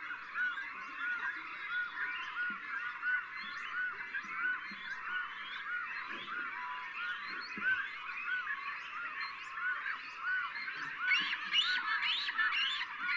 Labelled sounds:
Great Cormorant (Phalacrocorax carbo)